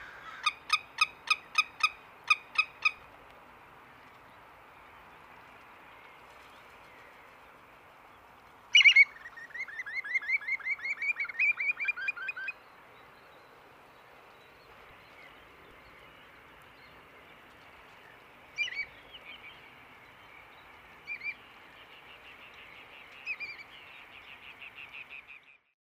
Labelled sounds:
Willet (Tringa semipalmata)
- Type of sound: flight call